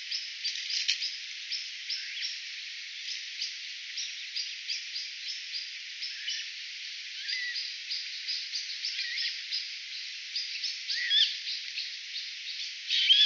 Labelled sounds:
Eurasian Coot (Fulica atra)
- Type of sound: call